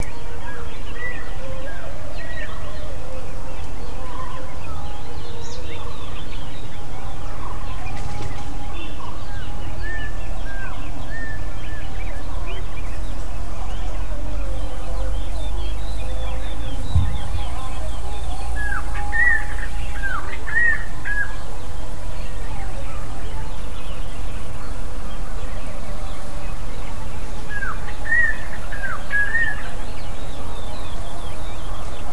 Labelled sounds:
Palani Laughingthrush (Montecincla fairbanki)
- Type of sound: song
- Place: Kodaikanal, Dindigul, Tamil Nadu, India
- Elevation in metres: 2100
- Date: 2019-03-04 08:50